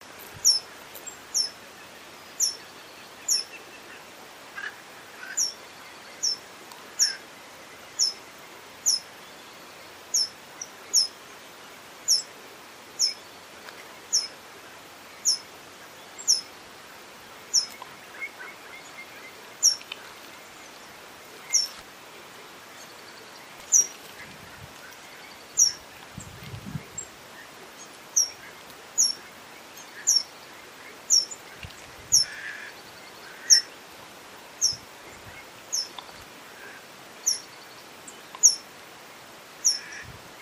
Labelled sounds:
Blue-tufted Starthroat (Heliomaster furcifer)
- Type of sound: call
- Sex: male
- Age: adult
- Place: Santa Rita do Novo Destino, Goiás, Chácara Jayrson, Brazil
- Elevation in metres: 500
- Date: 2022-06-17 6:36